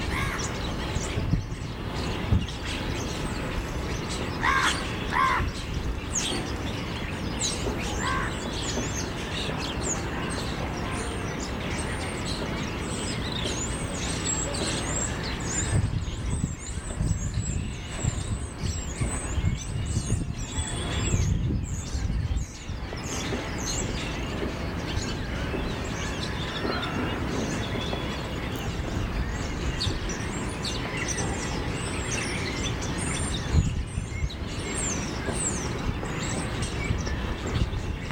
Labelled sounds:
Common Starling (Sturnus vulgaris)
- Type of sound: call